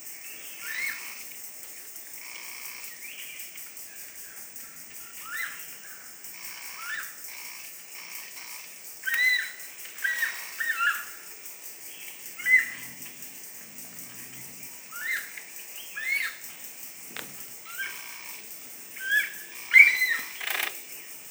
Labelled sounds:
Austen's Brown Hornbill (Anorrhinus austeni)
- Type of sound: call
- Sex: female, male
- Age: adult
- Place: eBird Hotspot: Khao Yai NP--Nong Phak Chi, Thailand
- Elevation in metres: 750
- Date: 2024-03-14 07:00